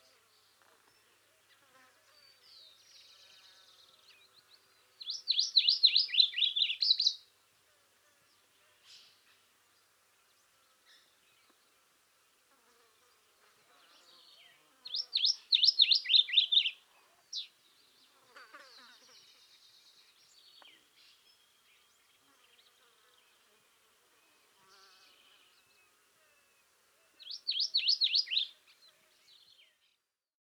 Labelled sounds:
Southern Yellowthroat (Geothlypis velata)
- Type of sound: song